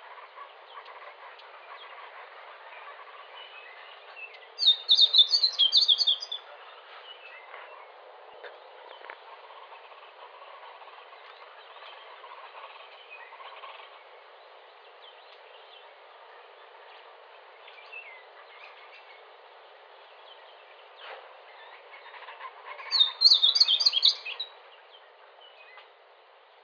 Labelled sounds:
Blue Bunting (Cyanocompsa parellina)
- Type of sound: song